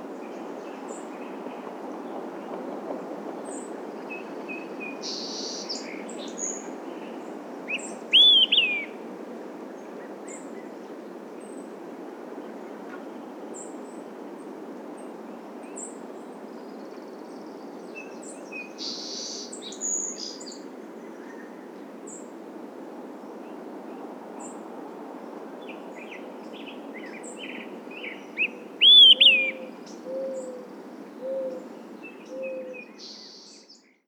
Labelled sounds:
Olive-sided Flycatcher (Contopus cooperi)
- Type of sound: song